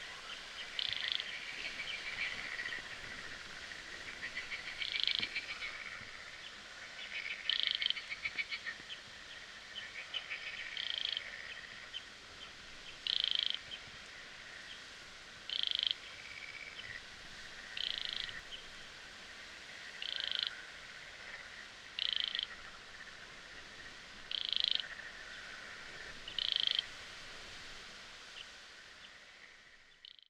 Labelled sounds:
Baillon's Crake (Zapornia pusilla)
- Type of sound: song